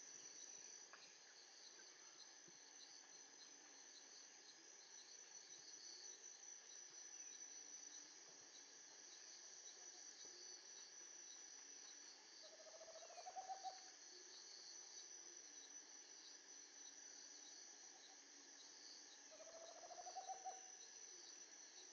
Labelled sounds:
Tropical Screech Owl (Megascops choliba)
- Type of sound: song